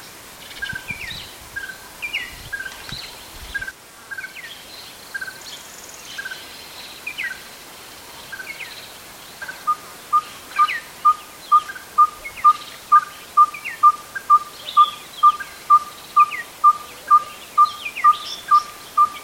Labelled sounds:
Red-fronted Tinkerbird (Pogoniulus pusillus)